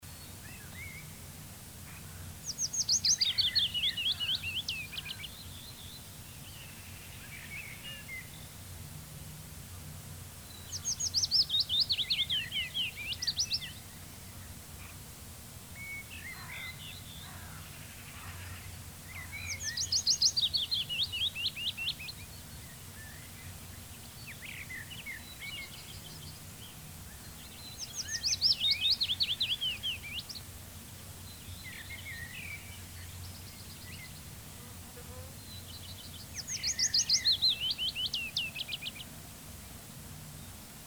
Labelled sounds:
Willow Warbler (Phylloscopus trochilus)
- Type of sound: song
- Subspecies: trochilus
- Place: Brännö, Sweden
- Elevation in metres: 35
- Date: 2016-06-05 04:00